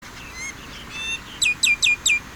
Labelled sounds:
Common Myna (Acridotheres tristis)
- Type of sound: song
- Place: Hua-Chung Bridge Riverside Park, Taiwan
- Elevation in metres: 5
- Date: 2012-01-08 11:48